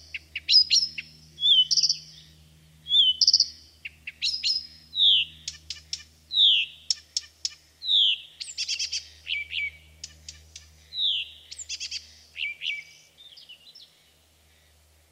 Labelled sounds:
Blyth's Reed Warbler (Acrocephalus dumetorum)
- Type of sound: song